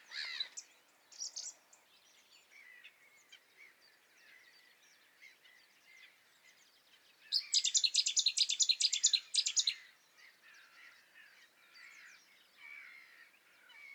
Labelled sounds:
Cetti's Warbler (Cettia cetti)
- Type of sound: song